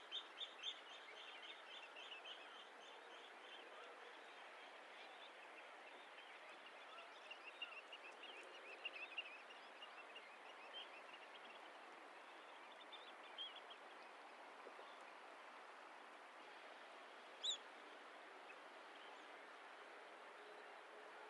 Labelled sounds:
Eurasian Oystercatcher (Haematopus ostralegus)